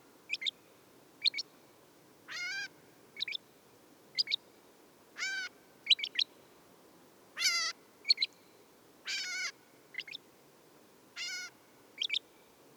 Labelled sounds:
Great Grey Shrike (Lanius excubitor)
- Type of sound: song